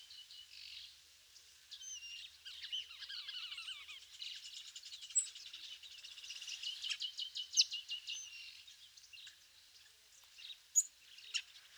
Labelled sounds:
White-throated Towhee (Melozone albicollis)
- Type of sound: song